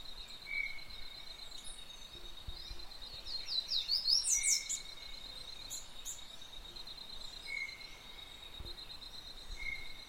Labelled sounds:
Brown Tinamou (Crypturellus obsoletus)
- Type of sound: song
- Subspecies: obsoletus
- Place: Rio Bonito de Baixo - Nova Friburgo - RJ, Brazil
- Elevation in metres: 850
- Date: 2015-09-20 07:00